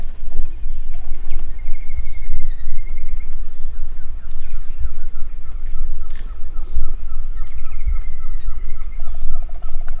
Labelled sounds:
Green-tailed Goldenthroat (Polytmus theresiae)
- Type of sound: song
- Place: Bolivia
- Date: 2005-10-03
- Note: track 1